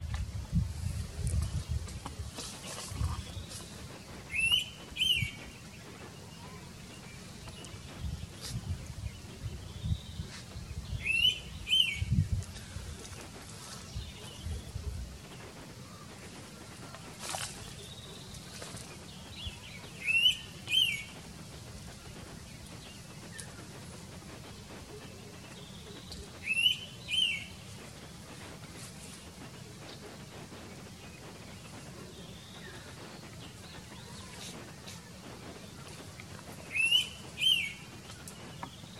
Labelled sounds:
Indian Pitta (Pitta brachyura)
- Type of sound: song
- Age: adult
- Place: Bankura (near Lakshankata), Medinipur Division, West Bengal, India
- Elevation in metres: 140
- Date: 2023-05-01 10:14
- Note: Sal (Shorea) forest along with few other deciduous trees. Calling high from the canopy. Looking for potential mates. Pleasant weather, mostly cloudy with frequent showers